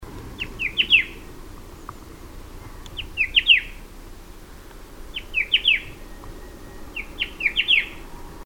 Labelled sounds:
Himalayan Shrike-babbler (Pteruthius ripleyi)
- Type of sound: call
- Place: pm India pangot uttarakhand
- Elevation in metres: 2000
- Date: 2012-05-18 3:00